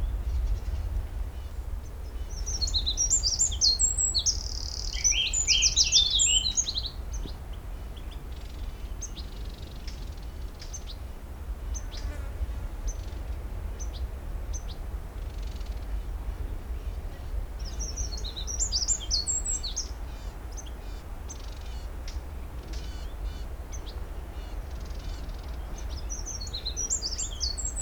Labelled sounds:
Eurasian Wren (Troglodytes troglodytes)
- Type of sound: song